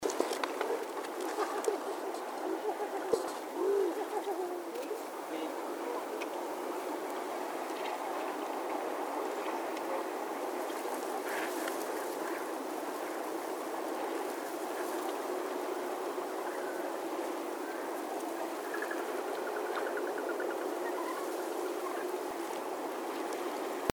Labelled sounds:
Giant Coot (Fulica gigantea)
- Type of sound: call
- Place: Laguna Conococha, Ancash, Peru
- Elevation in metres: 4000
- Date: 2012-06-03 15:25
- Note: Natural calls from several birds near nests on this high elevation lake. Vocalizing birds not seen, but presumed adults. Low bass filter for wind, but still some sound remains on cut